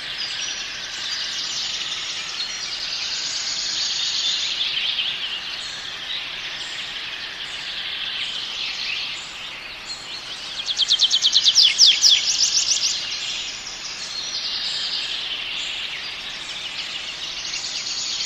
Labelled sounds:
Wood Warbler (Phylloscopus sibilatrix)